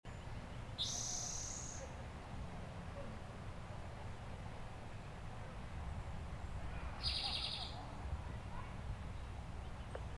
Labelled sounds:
Spotted Towhee (Pipilo maculatus)
- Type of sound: call, song
- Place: Brydon Lagoon, Langley City, Greater Vancouver, British Columbia, Canada
- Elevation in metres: 0
- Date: 2020-06-14 15:30